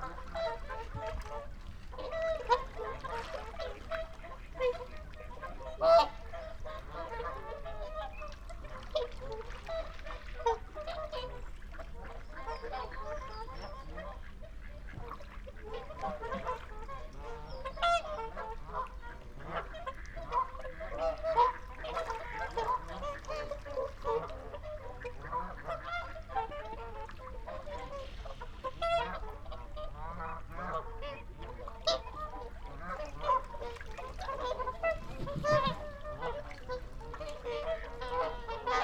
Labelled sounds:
Whooper Swan (Cygnus cygnus)